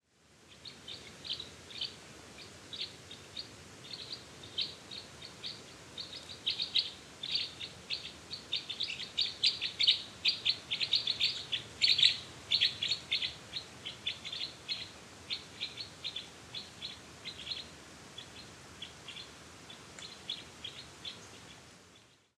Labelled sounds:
Red Crossbill (Loxia curvirostra)
- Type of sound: flight call
- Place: Sönnerstgrundet, Umeå, Västerbottens län, Sweden
- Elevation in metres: 0
- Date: 2023-10-17 16:00
- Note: SNR 37dB (ISO/ITU). Call type N4/C